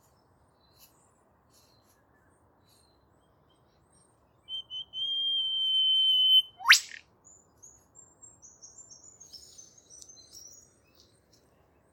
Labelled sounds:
Eastern Whipbird (Psophodes olivaceus)
- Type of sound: song
- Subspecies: olivaceus
- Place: Aspley, Brisbane City, Queensland, Australia
- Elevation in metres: 30
- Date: 2019-09-13 07:21